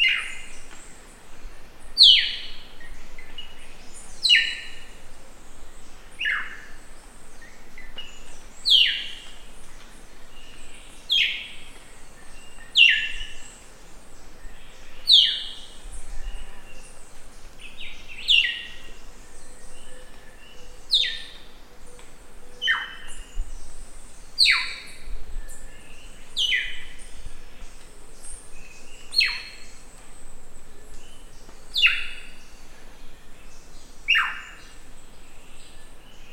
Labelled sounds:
Pearly-eyed Thrasher (Margarops fuscatus)
- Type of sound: song